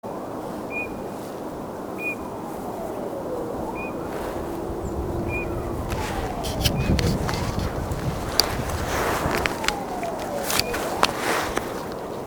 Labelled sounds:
Eurasian Bullfinch (Pyrrhula pyrrhula)
- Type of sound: call
- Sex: female
- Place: Cheboksary, gorod Cheboksary, Chuvashia, Russian Federation
- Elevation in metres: 180
- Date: 2017-03-18 10:00